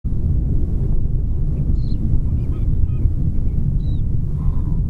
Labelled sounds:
Dunlin (Calidris alpina)
- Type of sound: flight call
- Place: marismas del odiel, huelva, andalucía, Spain
- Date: 2014-08-20
- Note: Alarmed for me. Sorry for the wind. Marsh near the coast. Ejemplar alarmado por mi causa. Perdón por el viento. Marisma costera